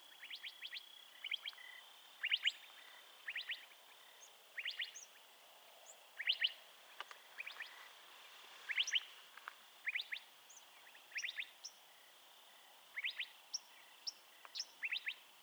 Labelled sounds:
Curve-billed Thrasher (Toxostoma curvirostre)
- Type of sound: call